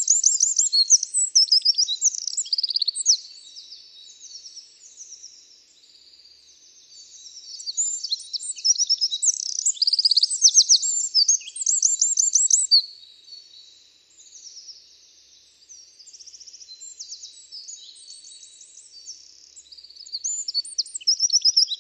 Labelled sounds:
Eurasian Wren (Troglodytes troglodytes)
- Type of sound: song